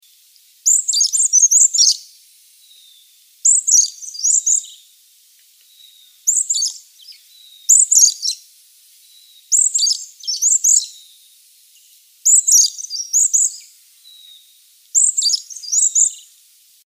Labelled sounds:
Orange-billed Lorikeet (Neopsittacus pullicauda)
- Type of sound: song
- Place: Baliem Valley, Indonesia
- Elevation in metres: 3400
- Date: 2009-07-24